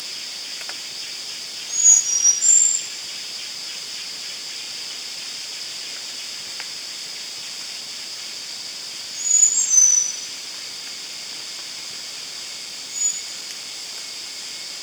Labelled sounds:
Rufous-chested Flycatcher (Ficedula dumetoria)
- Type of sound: song
- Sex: male
- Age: adult
- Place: Sepilok Forest Reserve, Malaysia
- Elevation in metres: 40
- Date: 1982-12-20 10:30
- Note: One male in lower storey of primary forest